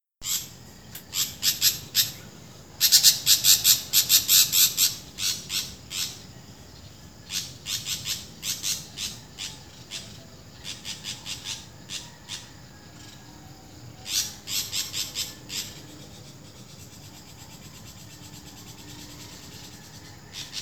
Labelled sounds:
Brown Shrike (Lanius cristatus)
- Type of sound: alarm call, call
- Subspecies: lucionensis
- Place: San Pedro, Laguna, Calabarzon, Philippines
- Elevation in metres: 40
- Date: 2017-09-27 05:30
- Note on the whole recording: wintering Shrikes are in town